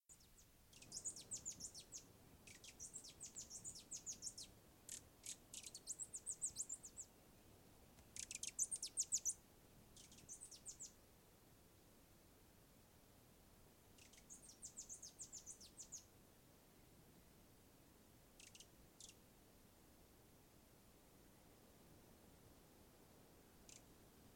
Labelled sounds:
Tyrian Metaltail (Metallura tyrianthina)
- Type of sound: song
- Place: SFF Iguaque, Chiquiza, Boyacá, Colombia
- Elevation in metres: 2700
- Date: 1998-02-25